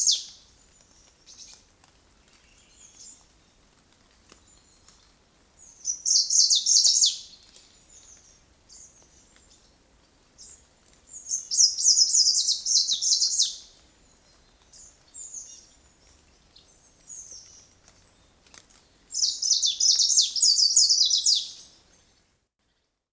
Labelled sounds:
Greenish Warbler (Phylloscopus trochiloides)
- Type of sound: song